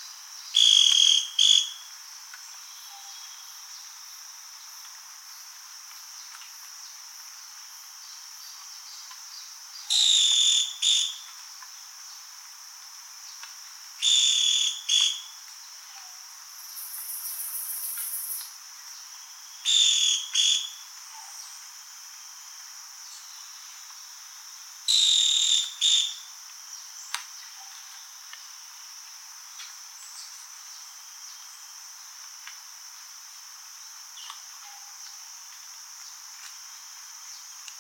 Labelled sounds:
Scale-crested Pygmy Tyrant (Lophotriccus pileatus)
- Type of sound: call